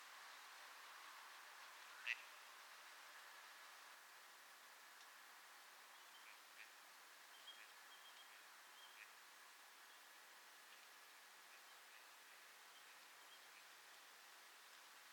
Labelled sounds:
Gadwall (Mareca strepera)
- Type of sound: nocturnal flight call
- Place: Coulaines, Sarthe, Pays de la Loire, France
- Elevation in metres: 50
- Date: 2023-05-13 03:00